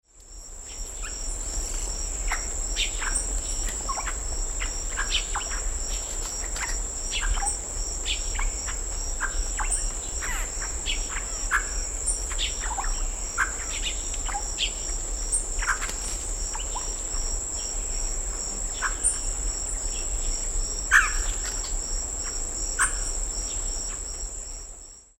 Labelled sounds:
Chestnut-headed Oropendola (Psarocolius wagleri)
- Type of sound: call, subsong, calls
- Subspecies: ridgwayi
- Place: Esmeraldas: Playa de Oro, village and vicinity, Río Santiago, Ecuador
- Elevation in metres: 60
- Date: 1997-08-10